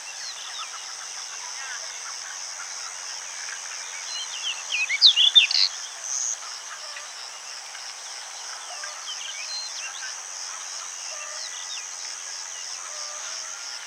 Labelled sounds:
Pied Bush Chat (Saxicola caprata)
- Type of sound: song